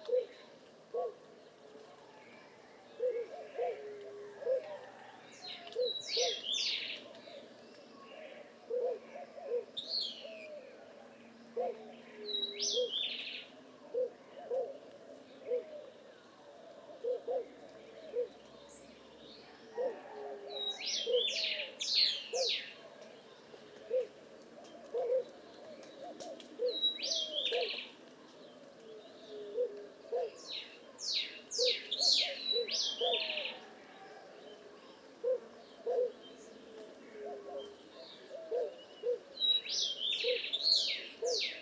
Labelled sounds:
Russet-crowned Motmot (Momotus mexicanus)